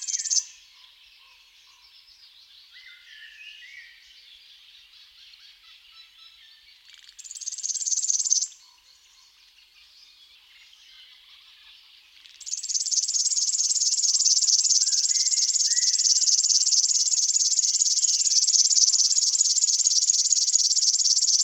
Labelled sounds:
River Warbler (Locustella fluviatilis)
- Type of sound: song